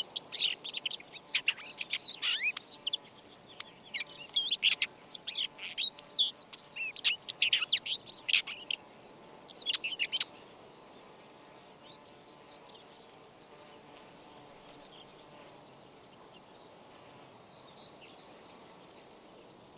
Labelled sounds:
Red-backed Shrike (Lanius collurio)